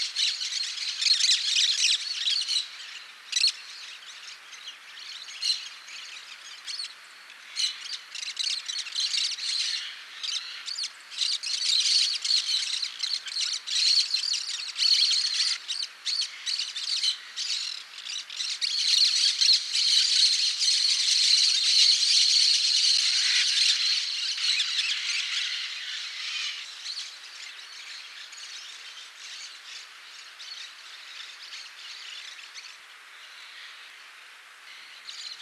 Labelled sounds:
Cliff Parakeet (Myiopsitta luchsi)